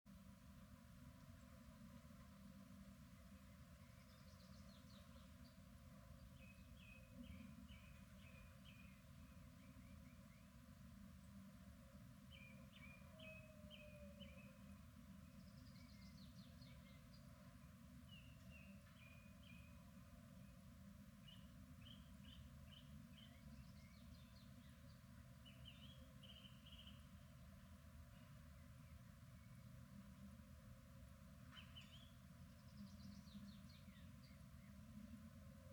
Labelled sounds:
Song Thrush (Turdus philomelos)
- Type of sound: dawn song, song
- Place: diedorf, kursana..domizil..'haus vinzenz'/schwaben, bayern, Germany
- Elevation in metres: 500
- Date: 2023-03-19